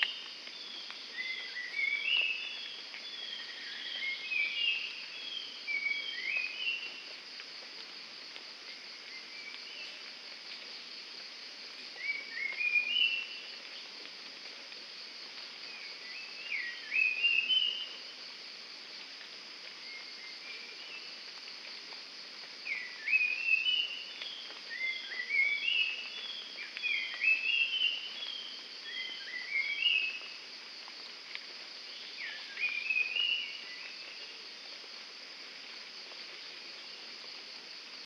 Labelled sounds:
Sulawesi Babbler (Pellorneum celebense)
- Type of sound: song